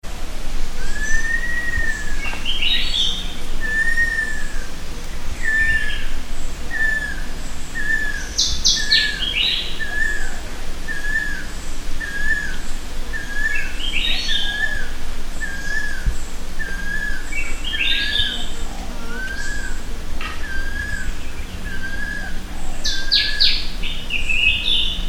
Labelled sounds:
Banded Kingfisher (Lacedo pulchella)
- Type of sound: song
- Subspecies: amabilis
- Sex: male
- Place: Seima Biodiversity Conservation Area - trails behind HQ, Cambodia
- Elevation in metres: 140
- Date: 2012-03-18 12:20
- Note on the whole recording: Full song of the male (seen) in the foreground and another bird answering (not seen). In bamboo-dominated degraded forest